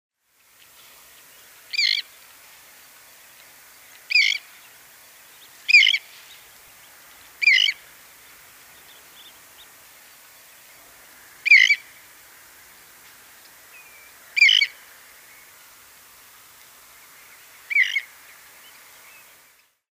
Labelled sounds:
Royal Tern (Thalasseus maximus)
- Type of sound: flight call
- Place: Bayshore Bikeway, 13th St, Imperial Beach, San Diego County, California, United States
- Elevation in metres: 0
- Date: 2018-11-08 07:33